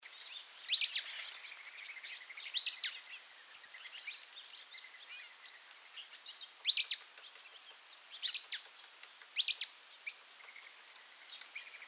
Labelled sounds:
Sulphur-bellied Flycatcher (Myiodynastes luteiventris)
- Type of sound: begging call
- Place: Portal, Arizona, United States
- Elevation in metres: 1400
- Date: 2012-08-11 16:12
- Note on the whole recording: fledged juvenile, part of family group that had moved at least a half kilometer from nest area